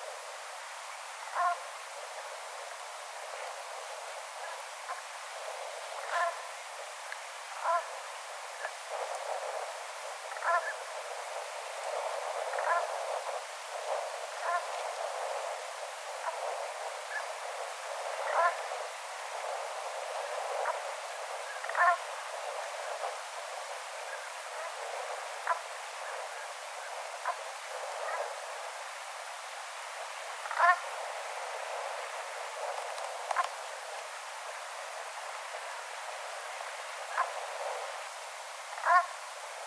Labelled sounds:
Brant Goose (Branta bernicla)
- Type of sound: call